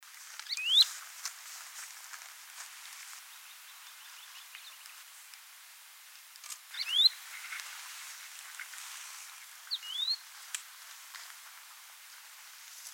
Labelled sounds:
Northern Grosbeak-Canary (Crithagra donaldsoni)
- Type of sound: call
- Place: Borena, Oromia, Ethiopia
- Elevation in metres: 1700
- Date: 2015-01-18 16:30